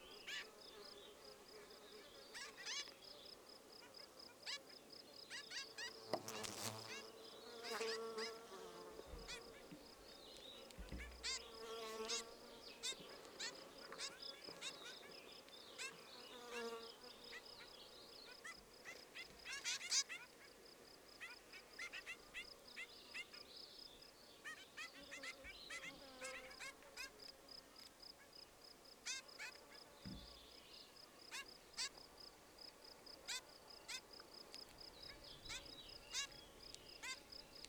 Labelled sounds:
Trumpeter Finch (Bucanetes githagineus)
- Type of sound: begging call, call
- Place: Boulemane Province, Fez-Meknès, Morocco
- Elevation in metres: 1300
- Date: 2019-05-12 08:00